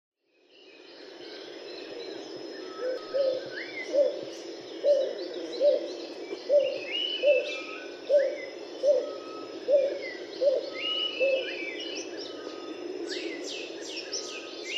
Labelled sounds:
Narina Trogon (Apaloderma narina)